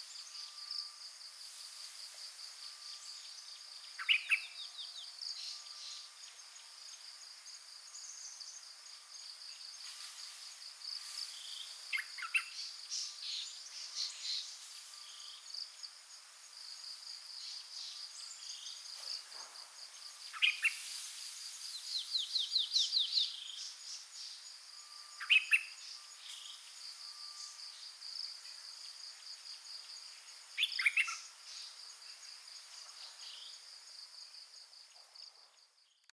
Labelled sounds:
Stripe-throated Bulbul (Pycnonotus finlaysoni)